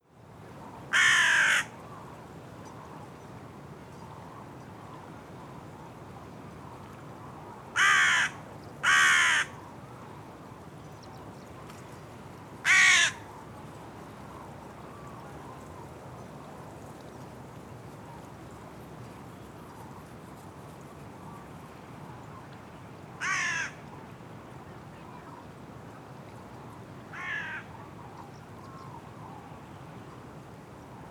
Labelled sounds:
Hooded Crow (Corvus cornix)
- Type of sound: call
- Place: Yumurtalık Lagünleri Milli Parkı (Halep çamı ormanı), Adana, Turkey
- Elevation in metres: 0
- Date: 2020-12-14 09:15